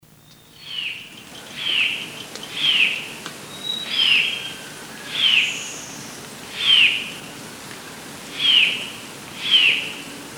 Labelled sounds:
Turquoise Jay (Cyanolyca turcosa)
- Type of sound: call
- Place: Pichincha: Tandayapa ridge 3 km SSW Tandayapa, Ecuador
- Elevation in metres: 2250
- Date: 2002-03-26 07:15